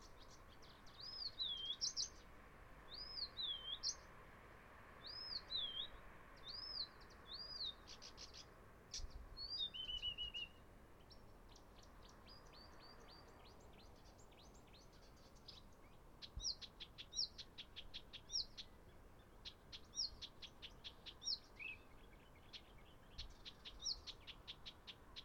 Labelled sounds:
Blyth's Reed Warbler (Acrocephalus dumetorum)
- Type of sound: song